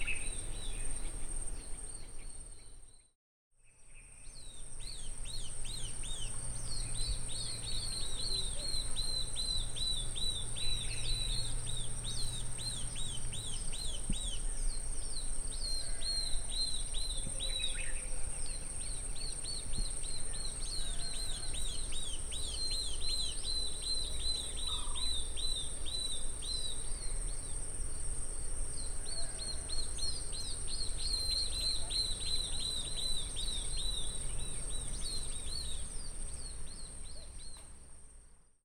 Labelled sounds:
Arabian Babbler (Argya squamiceps)
- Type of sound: call